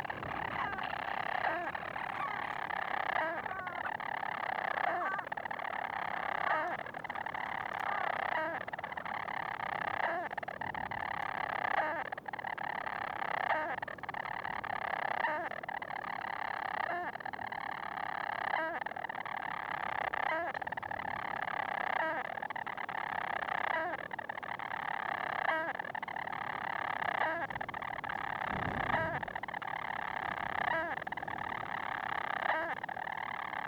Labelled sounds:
European Storm Petrel (Hydrobates pelagicus)
- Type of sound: song